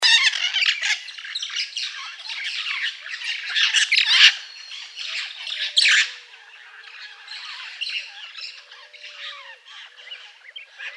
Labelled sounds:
White-fronted Amazon (Amazona albifrons)
- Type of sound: call
- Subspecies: saltuensis
- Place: Cañón Cieneguilla, Alamos, Sonora, MX, Mexico
- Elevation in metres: 400
- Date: 2018-07-22 07:09
- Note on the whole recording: about 15 in flight